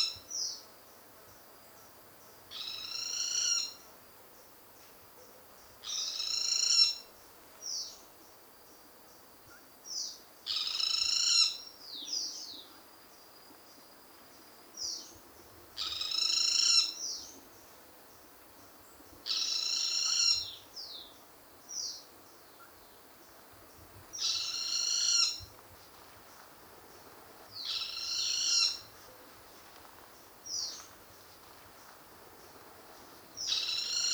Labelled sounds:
Boat-billed Flycatcher (Megarynchus pitangua)
- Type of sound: call